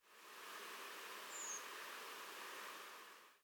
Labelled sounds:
Redwing (Turdus iliacus)
- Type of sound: nocturnal flight call
- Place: Bardanac (near Pessac), Gironde, Nouvelle-Aquitaine, France
- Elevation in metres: 30
- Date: 2021-12-13 23:30